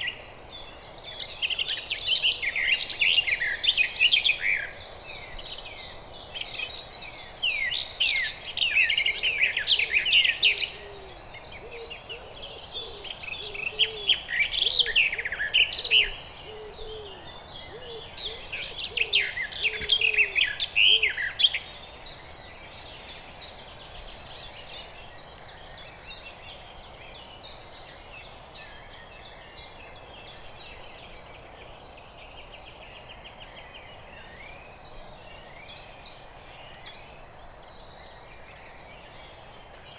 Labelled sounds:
Garden Warbler (Sylvia borin)
- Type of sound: song